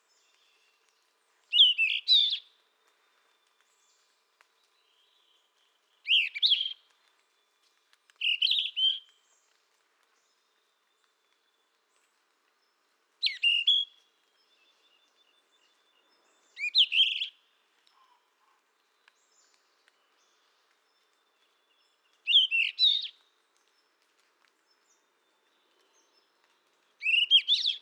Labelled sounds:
Yellow-rumped Flycatcher (Ficedula zanthopygia)
- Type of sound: song
- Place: nr Xiaolongmen Nat Forest Park, Beijing, Beijing Shi, China
- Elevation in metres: 1100
- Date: 2010-06-12 07:00